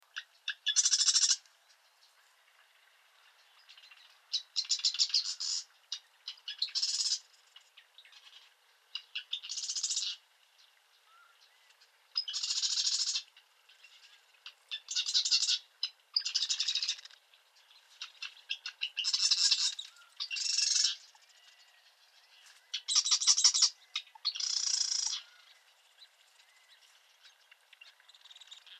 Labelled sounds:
Marsh Wren (Cistothorus palustris)
- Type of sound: song
- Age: adult
- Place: San Bernardino National Wildlife Refuge, Cochise County, Arizona, United States
- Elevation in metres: 1100
- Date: 2020-03-31 06:44
- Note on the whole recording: wintering (or migrating) bird, moving around in a bed of cattails, one or two others audible off to the side, along with Mexico Highway 2 under the temperature inversion; probably C. p. plesius